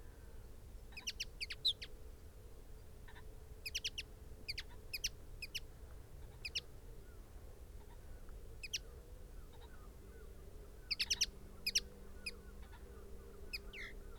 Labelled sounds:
Common Linnet (Linaria cannabina)